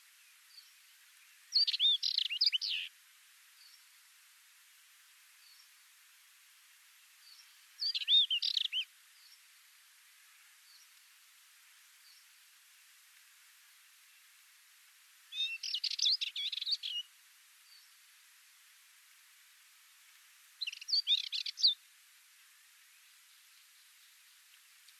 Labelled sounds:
Spectacled Warbler (Curruca conspicillata)
- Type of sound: song
- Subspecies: orbitalis
- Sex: male
- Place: Isla de la Gomera (near Alajeró), Santa Cruz de Tenerife, Canarias, Spain
- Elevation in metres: 800
- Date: 2019-02-26 12:30